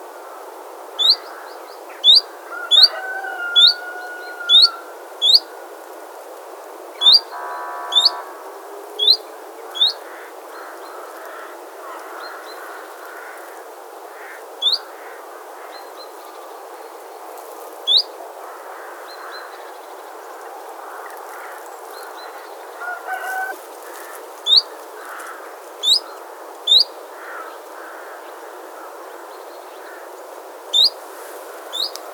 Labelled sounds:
Common Chiffchaff (Phylloscopus collybita)
- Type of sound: call